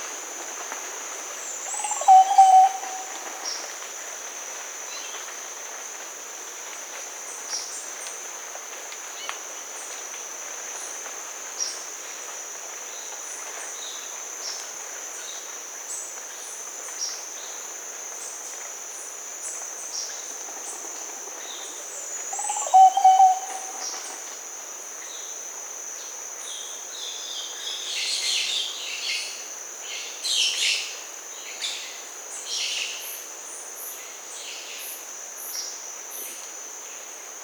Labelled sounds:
Green Oropendola (Psarocolius viridis)
- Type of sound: song
- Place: Nuevo Mundo, Resguardo Indígena Jardín de la Sierra, Orito, Putumayo, Colombia
- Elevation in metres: 1200
- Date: 2019-01-03 15:30